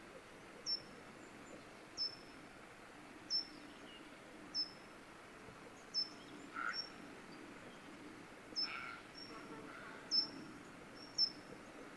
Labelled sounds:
Short-toed Treecreeper (Certhia brachydactyla)
- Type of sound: call
- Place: Alt Camp (near Vallespinosa), Tarragona, Catalunya, Spain
- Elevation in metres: 650
- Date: 2023-03-28 08:30